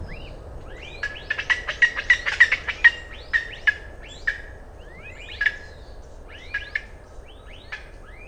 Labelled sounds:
Rufous-bellied Chachalaca (Ortalis wagleri)
- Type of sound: alarm call, call
- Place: Isla del Rey, Nayarit, San Blas, Nayarit, Mexico
- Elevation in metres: 10
- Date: 2019-02-01 11:00